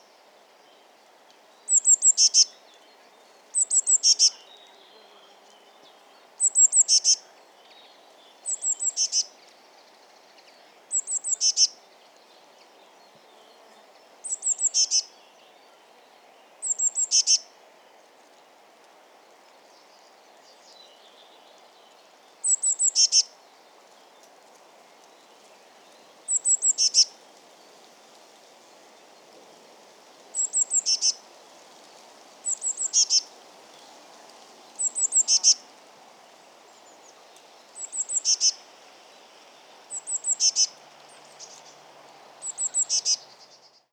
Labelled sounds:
Eurasian Blue Tit (Cyanistes caeruleus)
- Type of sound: call